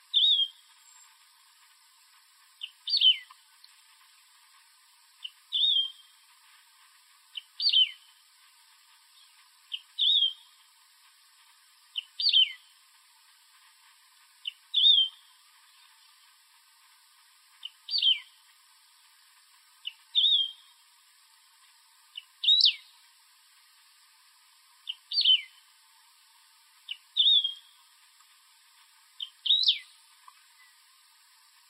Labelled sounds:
Wedge-tailed Grass Finch (Emberizoides herbicola)
- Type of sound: song